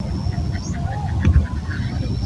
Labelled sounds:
Oriental Darter (Anhinga melanogaster)
- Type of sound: call
- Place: Chauma Farah, Mathura, Uttar Pradesh, India
- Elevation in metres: 170
- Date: 2021-10-22 07:00